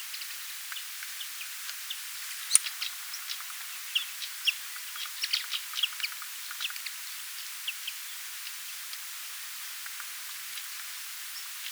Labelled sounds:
Common Linnet (Linaria cannabina)